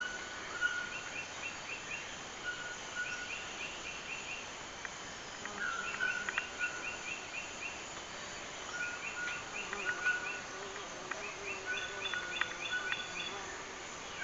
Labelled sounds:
Piratic Flycatcher (Legatus leucophaius)
- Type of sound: song
- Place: Atures, Amazonas, Venezuela
- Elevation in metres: 60
- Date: 2011-03-24 07:00